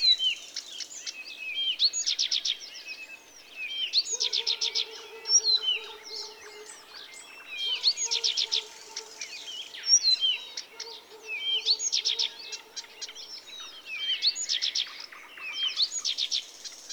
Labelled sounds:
Blyth's Reed Warbler (Acrocephalus dumetorum)